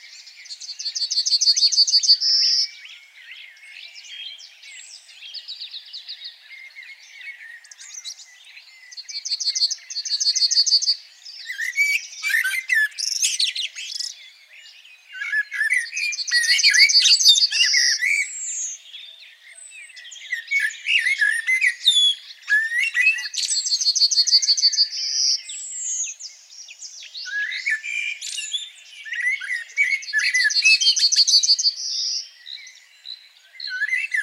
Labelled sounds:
Yellowhammer (Emberiza citrinella)
- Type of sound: song